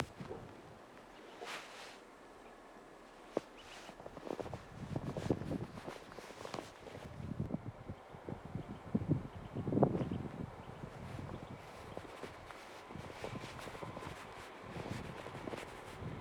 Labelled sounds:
Eurasian Nuthatch (Sitta europaea)
- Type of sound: call
- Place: Karlstad, Karlstad, Värmlands län, Sweden
- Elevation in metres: 50
- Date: 2021-01-13 13:00